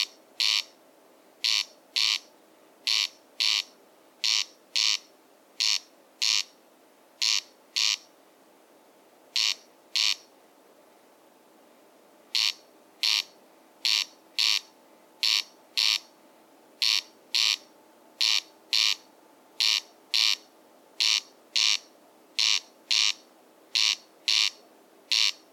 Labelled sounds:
Corn Crake (Crex crex)
- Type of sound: song